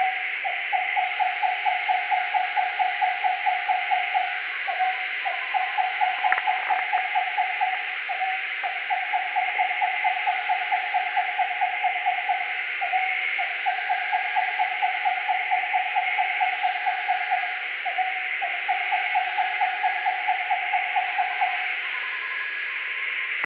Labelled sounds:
Mountain Barbet (Psilopogon monticola)
- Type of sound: song